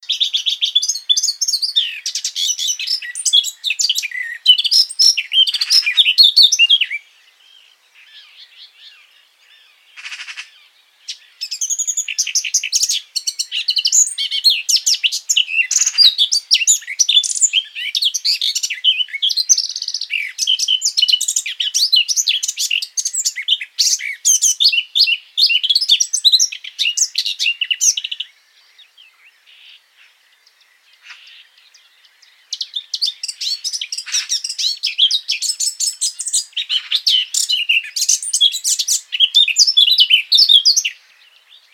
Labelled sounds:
Garden Warbler (Sylvia borin)
- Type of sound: song
- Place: Schelle, Antwerpen, Vlaanderen, Belgium
- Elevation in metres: 10
- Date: 2017-05-14 10:30